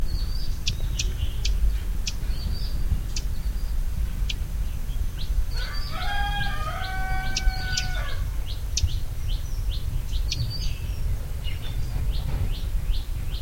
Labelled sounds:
Dusky Warbler (Phylloscopus fuscatus)
- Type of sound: call
- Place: Guangxi province, Yizhou, Beishanzhen, Shanli, China
- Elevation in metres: 240
- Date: 2011-04-12